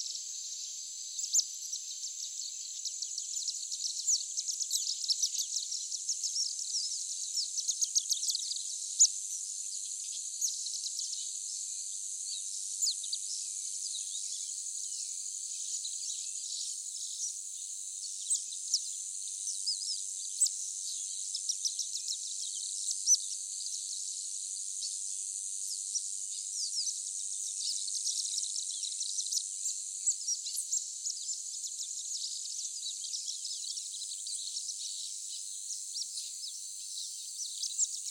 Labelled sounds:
Costa Rican Swift (Chaetura fumosa)
- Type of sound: call